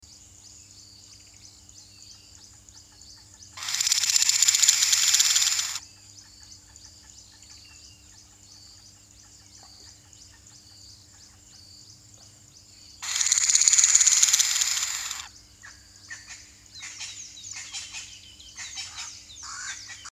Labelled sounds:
Yellow-billed Oxpecker (Buphagus africanus)
- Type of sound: alarm call
- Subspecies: africanus
- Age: adult
- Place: Sabie Game Reserve (near Sabie Park), Ehlanzeni District Municipality, Mpumalanga, South Africa
- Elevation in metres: 320
- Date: 2020-12-20 11:30
- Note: This recording was created as the adult bird gave an alarm call while perched near the nest site in response to a perceived threat. Vegetation type: Mixed Combretum / Marula Woodland